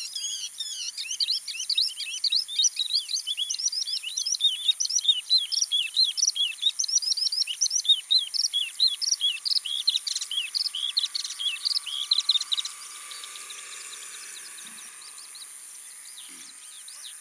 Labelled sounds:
Oriental Skylark (Alauda gulgula)
- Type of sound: song